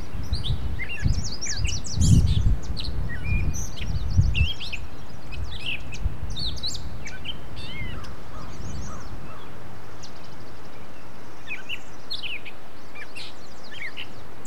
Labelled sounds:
Grey Catbird (Dumetella carolinensis)
- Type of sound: song